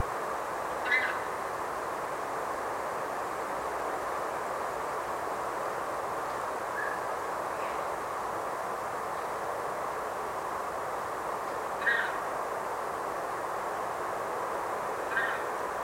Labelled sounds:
Tundra Bean Goose (Anser serrirostris)
- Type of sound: flight call
- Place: Maarn, Utrechtse Heuvelrug, Utrecht, Netherlands
- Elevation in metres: 10
- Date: 2018-03-05 05:30